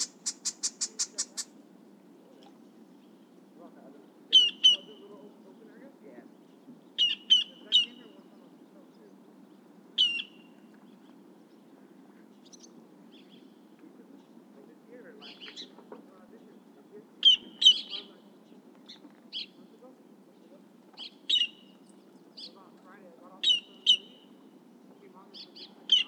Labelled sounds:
Virginia Rail (Rallus limicola)
- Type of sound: song